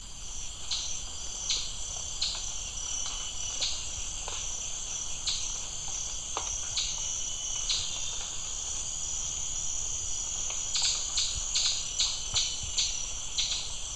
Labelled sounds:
Fiery Topaz (Topaza pyra)
- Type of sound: song
- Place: Cucuy road north of Sao Gabriel da Cachoeira, Amazonas, Brazil
- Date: 2006-07-24 17:00
- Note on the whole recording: ID certainty 100%. (Archiv. tape 394 side A track 21 seq. A)